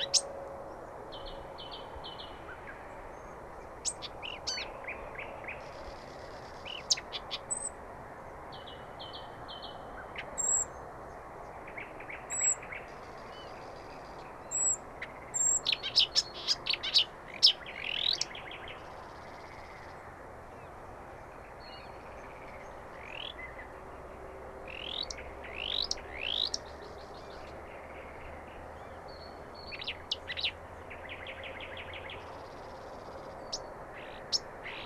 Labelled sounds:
Marsh Warbler (Acrocephalus palustris)
- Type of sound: song